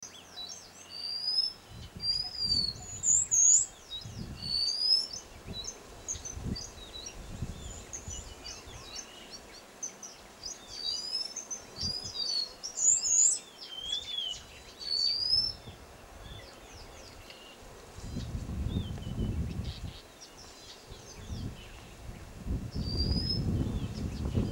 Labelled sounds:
Boulder Chat (Pinarornis plumosus)
- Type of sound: song
- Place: North East District, North-East, Botswana
- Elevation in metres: 1100
- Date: 2007-01-06 12:30
- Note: Singing from a tree